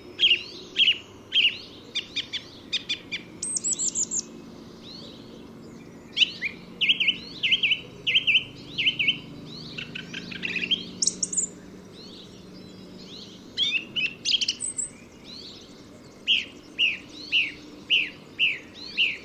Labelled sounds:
Song Thrush (Turdus philomelos)
- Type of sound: song